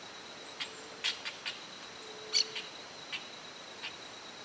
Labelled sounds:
Amazon Kingfisher (Chloroceryle amazona)
- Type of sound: alarm call, flight call
- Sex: female
- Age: adult
- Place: Taquaral de Goiás, Taquaral de Goiás, Goiás, Brazil
- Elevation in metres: 750
- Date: 2022-07-27 10:07